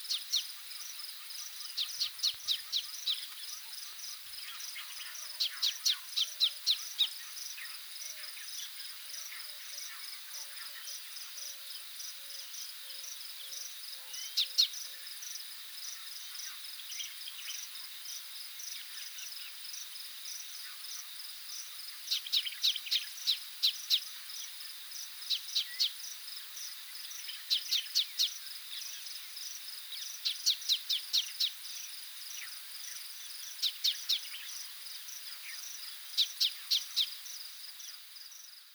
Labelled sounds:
Scarlet-chested Sunbird (Chalcomitra senegalensis)
- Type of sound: call